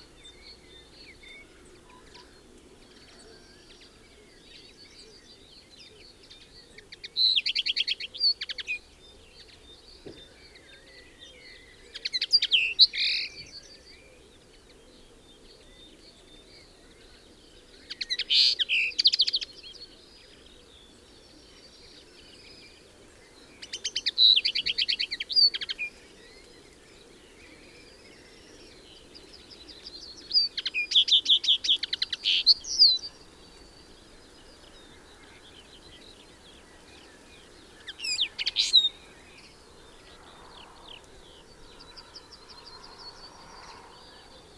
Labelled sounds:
Common Linnet (Linaria cannabina)
- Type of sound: song